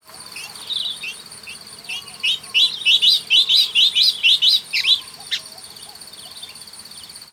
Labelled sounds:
Rufous-throated Honeyeater (Conopophila rufogularis)
- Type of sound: song
- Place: Karumba, Carpentaria Shire, Queensland, Australia
- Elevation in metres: 0
- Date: 2022-02-03 07:00